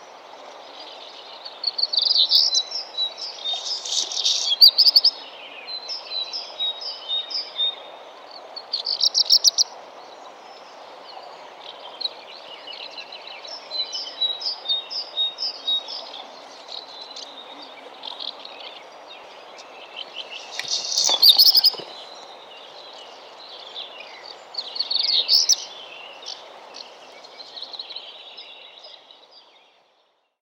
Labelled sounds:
Black Redstart (Phoenicurus ochruros)
- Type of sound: song